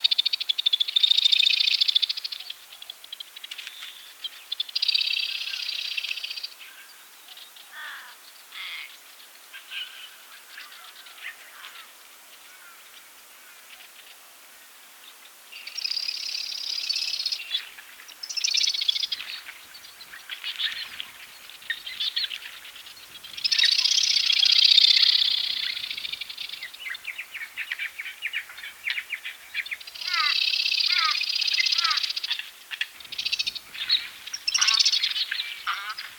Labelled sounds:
Australasian Grebe (Tachybaptus novaehollandiae)
- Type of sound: call
- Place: Randwick, Randwick City Council, New South Wales, Australia
- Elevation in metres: 30
- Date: 2017-07-29 11:30
- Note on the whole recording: Three adult Grebes interacting. Assume it is part of courtship and rivalry